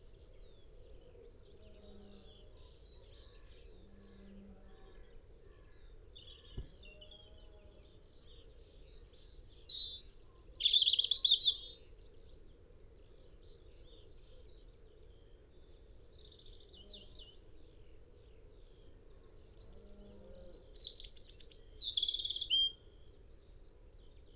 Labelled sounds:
European Robin (Erithacus rubecula)
- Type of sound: song